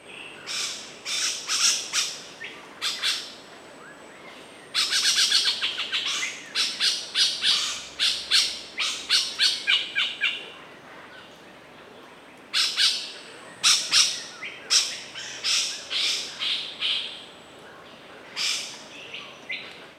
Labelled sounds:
Ochraceous Bulbul (Alophoixus ochraceus)
- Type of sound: call
- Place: KM 16-18, Kaengkrachan NP, Thailand
- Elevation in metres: 380
- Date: 2014-07-25 09:00